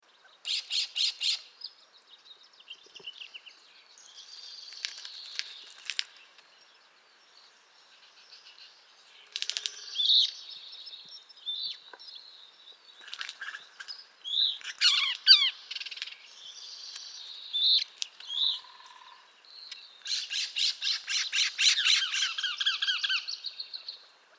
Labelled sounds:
California Scrub Jay (Aphelocoma californica)
- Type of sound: flight call
- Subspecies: obscura
- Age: adult
- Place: Mike's Sky Rancho, Sierra San Pedro Martir, Baja California, Mexico
- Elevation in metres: 1200
- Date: 2021-05-18 06:48
- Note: calling in flight, landed inside a willow clump, being strafed by Cassin's Kingbird and Western Wood-Pewee, with bill snaps by the wood-pewee, and scolds by other birds like Hooded Oriole, the scrub-jay calling again in flight as it left